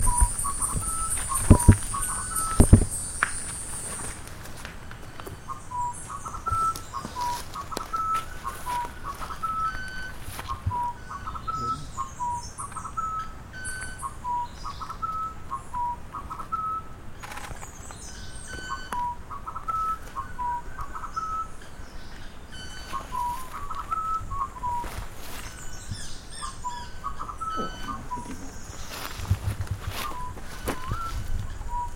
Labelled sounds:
Song Wren (Cyphorhinus phaeocephalus)
- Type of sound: song
- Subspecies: phaeocephalus
- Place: Reserva Buenaventura (eastern access track), Piñas, El Oro, Ecuador
- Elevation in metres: 750
- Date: 2020-02-11 11:54